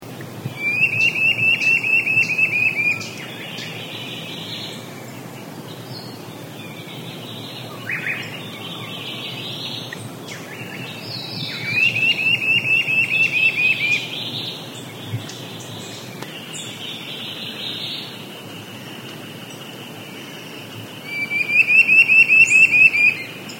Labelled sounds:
Red-billed Scythebill (Campylorhamphus trochilirostris)
- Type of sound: song
- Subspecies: devius
- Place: Old rd Cochabamba - V. Tunari, Camp 4; Carrasco NP, Cochabamba, Bolivia
- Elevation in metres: 1000
- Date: 1996-08-31 6:48